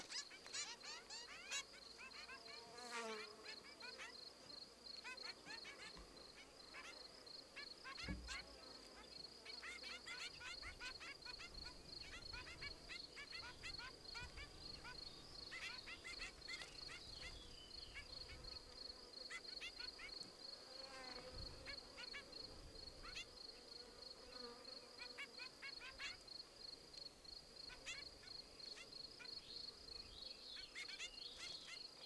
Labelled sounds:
Trumpeter Finch (Bucanetes githagineus)
- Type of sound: begging call, call
- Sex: female, male
- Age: juvenile
- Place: Boulemane Province, Fez-Meknès, Morocco
- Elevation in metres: 1300
- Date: 2019-05-12 08:00
- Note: Family with 4 juveniles